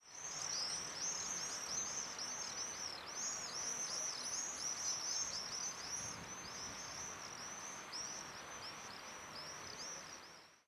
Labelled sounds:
Common Swift (Apus apus)
- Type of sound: flight call
- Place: Auriol, Bouches-du-Rhône, Provence-Alpes-Côte d'Azur, France
- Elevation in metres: 200
- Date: 2015-04-16 19:30